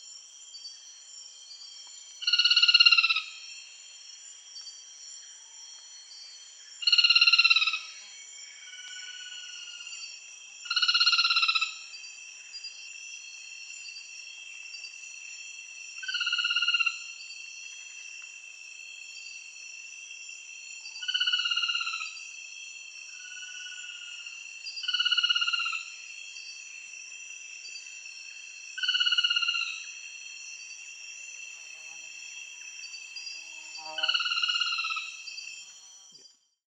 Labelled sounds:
Chestnut-crowned Foliage-gleaner (Automolus rufipileatus)
- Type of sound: song